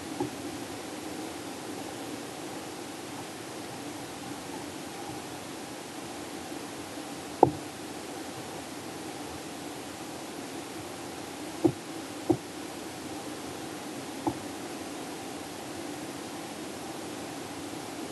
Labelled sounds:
Black Woodpecker (Dryocopus martius)
- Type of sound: drumming